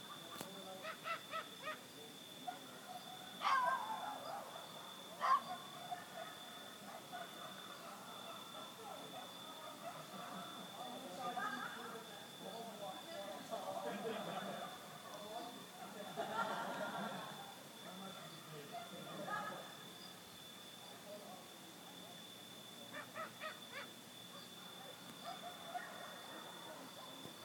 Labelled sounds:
Eurasian Eagle-Owl (Bubo bubo)
- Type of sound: call
- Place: Subbética (near Fuente del Conde), Córdoba, Andalucía, Spain
- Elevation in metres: 700
- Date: 2017-08-15 23:39